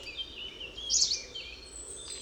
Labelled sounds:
Green Warbler (Phylloscopus nitidus)
- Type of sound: call
- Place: De Cocksdorp, Texel, Noord-Holland, Netherlands
- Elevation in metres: 0
- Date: 2020-06-10 07:00